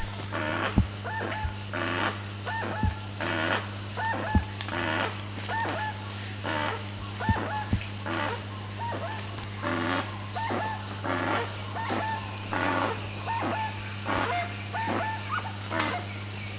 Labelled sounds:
Spix's Guan (Penelope jacquacu)
- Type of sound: call
- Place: Cocha Cashu Biological Station, Manu National Park, Peru
- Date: 2001-10-02
- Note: calls by single individual. Habitat: Evergreen lowland forest, Flood plain forest. Ref: CC12A574